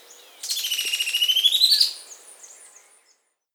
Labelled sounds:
Red-billed Scythebill (Campylorhamphus trochilirostris)
- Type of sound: song
- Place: Mana Dulce, Cundinamarca, Colombia
- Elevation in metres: 380
- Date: 2020-03-04 07:30